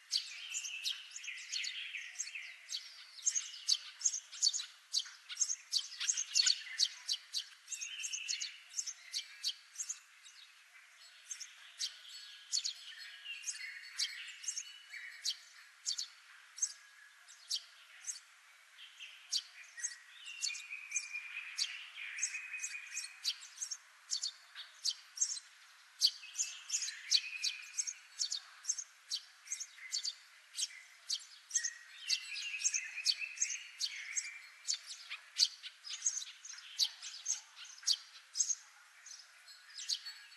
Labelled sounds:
Eurasian Tree Sparrow (Passer montanus)